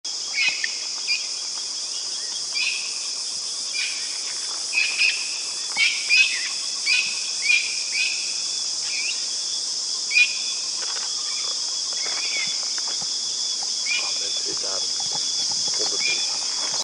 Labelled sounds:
Brown-necked Parrot (Poicephalus fuscicollis)
- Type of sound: call
- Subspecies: fuscicollis
- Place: Bobiri Butterfly Reserve, Ghana
- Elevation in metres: 240
- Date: 2016-04-15